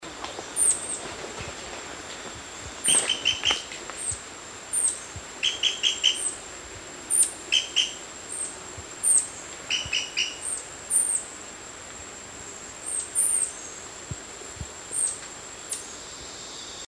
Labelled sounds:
Emerald Tanager (Tangara florida)
- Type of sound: call
- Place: Esmeraldas: Canandé ridge trail, Ecuador
- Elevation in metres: 560
- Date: 2004-10-28 13:30